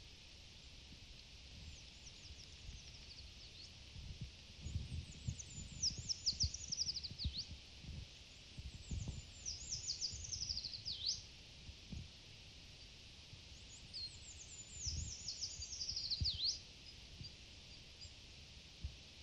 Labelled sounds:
Eurasian Treecreeper (Certhia familiaris)